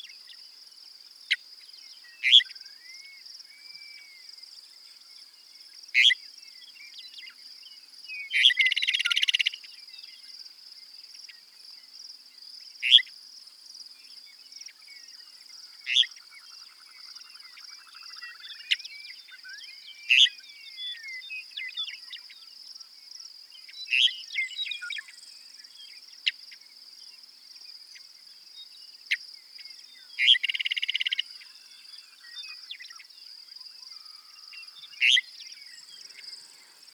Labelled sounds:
Western Meadowlark (Sturnella neglecta)
- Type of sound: call